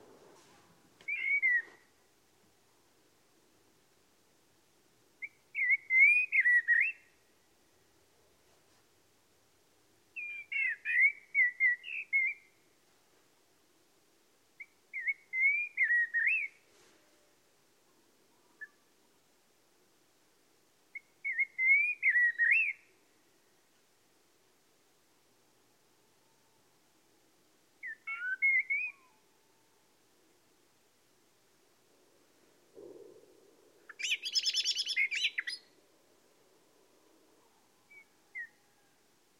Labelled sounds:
Common Blackbird (Turdus merula)
- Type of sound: alarm call, song
- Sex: male
- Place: Hansmyra, Norway
- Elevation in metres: 65
- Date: 2012-04-18 20:00
- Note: Telinga stereo, Zoom H4n, on tripod